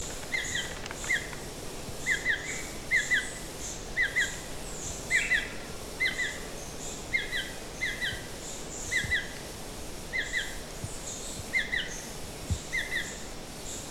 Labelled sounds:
Rufous-margined Antwren (Herpsilochmus rufimarginatus)